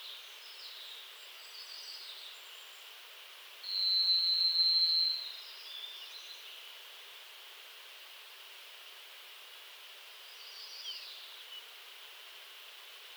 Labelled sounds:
Varied Thrush (Ixoreus naevius)
- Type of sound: song